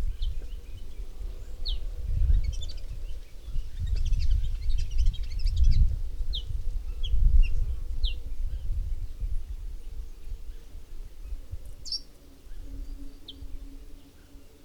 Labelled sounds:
Scarlet-chested Sunbird (Chalcomitra senegalensis)
- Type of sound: song
- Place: Larabanga, West Gonja, Northern Region, Ghana
- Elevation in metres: 170
- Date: 2001-01-27 09:30